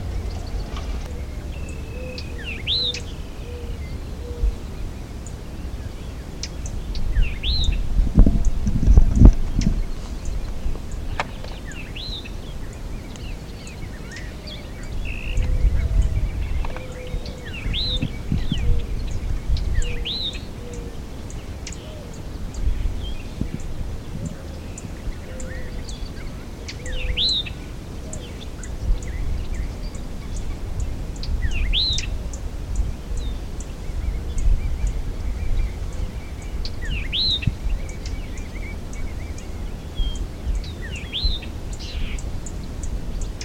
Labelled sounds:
White-eyed Vireo (Vireo griseus)
- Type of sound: song